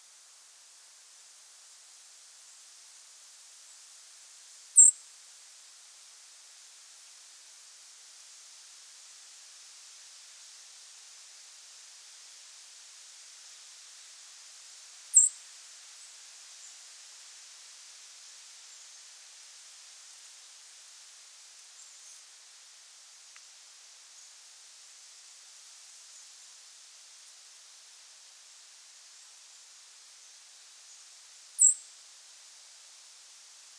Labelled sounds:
White-throated Sparrow (Zonotrichia albicollis)
- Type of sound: flight call